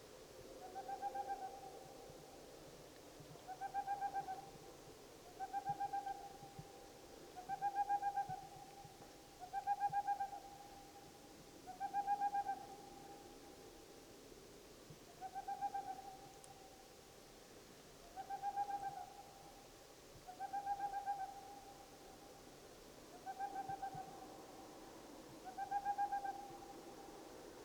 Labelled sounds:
Boreal Owl (Aegolius funereus)
- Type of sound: song